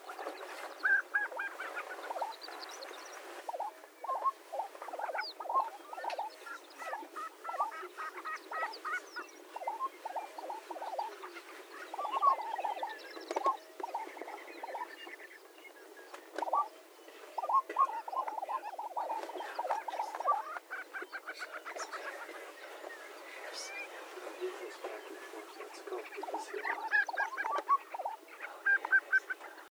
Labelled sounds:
Lesser Prairie Chicken (Tympanuchus pallidicinctus)